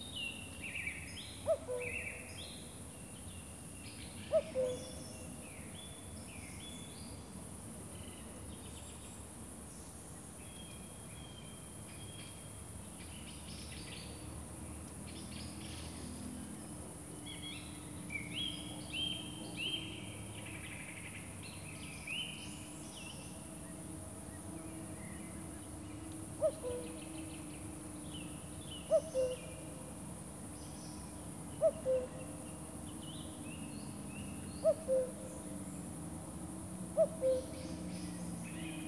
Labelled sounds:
Common Cuckoo (Cuculus canorus)